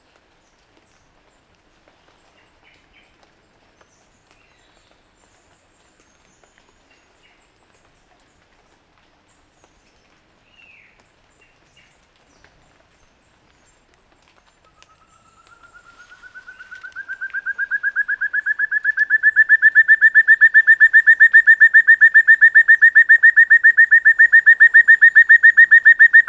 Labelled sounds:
Barred Antthrush (Chamaeza mollissima)
- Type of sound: song